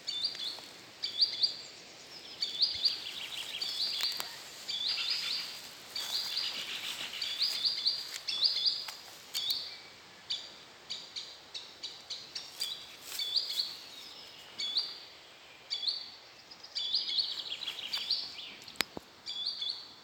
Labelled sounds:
Green Sandpiper (Tringa ochropus)
- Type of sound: alarm call